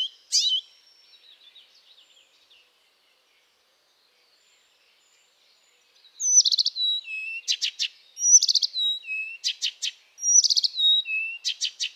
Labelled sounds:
Blyth's Reed Warbler (Acrocephalus dumetorum)
- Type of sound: song